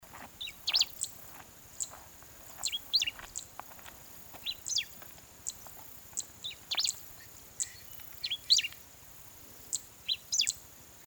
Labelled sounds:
Bristled Grassbird (Schoenicola striatus)
- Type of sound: call, flight call, song
- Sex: male
- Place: Amreli, Gujarat, India
- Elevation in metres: 120
- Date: 2014-09-27 10:30